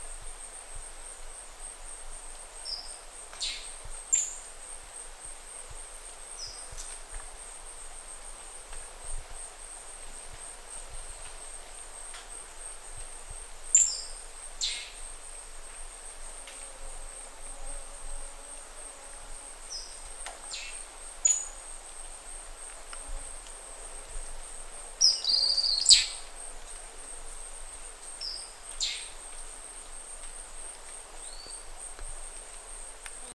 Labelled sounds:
Red-headed Manakin (Ceratopipra rubrocapilla)
- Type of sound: chamado/canto/lek